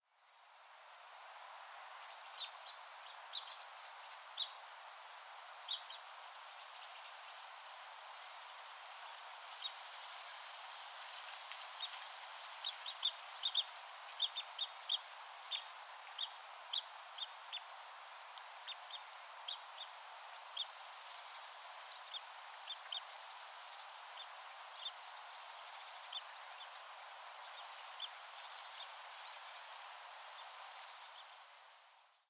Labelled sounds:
Parrot Crossbill (Loxia pytyopsittacus)
- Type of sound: flight call
- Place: Hällögern; Västerbotten, Sweden
- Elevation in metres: 0
- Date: 2019-10-06 09:30